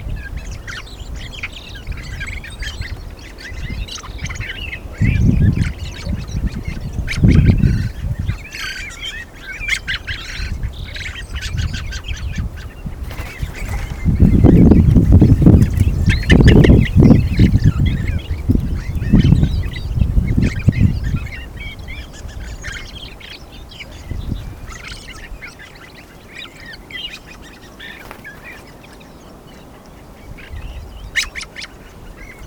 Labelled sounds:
Dusky Thrush (Turdus eunomus)
- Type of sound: call, subsong
- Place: Sibirtsevo, Chernigovskiy rayon, Primorskiy kray, Russian Federation
- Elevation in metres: 70
- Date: 2015-04-24 18:30